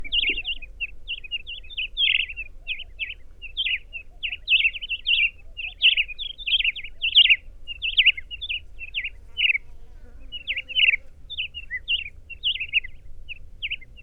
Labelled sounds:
Desert Lark (Ammomanes deserti)
- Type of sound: call, flight call
- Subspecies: saturata
- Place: Dhofar Governorate, Oman
- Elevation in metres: 440
- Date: 2018-11-20 09:30